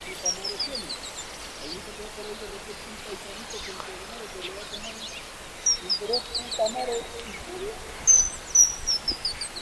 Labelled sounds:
Amazilia Hummingbird (Amazilis amazilia)
- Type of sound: song
- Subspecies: leucophoea
- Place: San Pablo Province, Cajamarca, Peru
- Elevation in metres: 2000
- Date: 2014-05-15 13:00